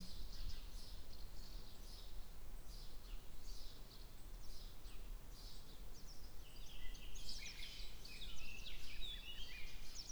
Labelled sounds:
Common Nightingale (Luscinia megarhynchos)
- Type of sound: song
- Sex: male
- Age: adult
- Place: Ribeira de São Cristovão, Portugal
- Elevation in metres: 60
- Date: 2022-06-11 07:26